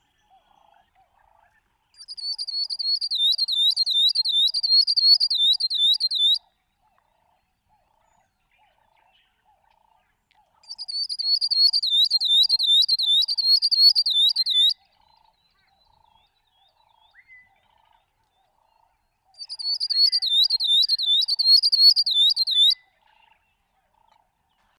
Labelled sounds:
Northern Grosbeak-Canary (Crithagra donaldsoni)
- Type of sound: song